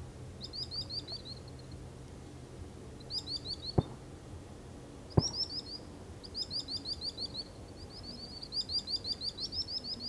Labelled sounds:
Common Sandpiper (Actitis hypoleucos)
- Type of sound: call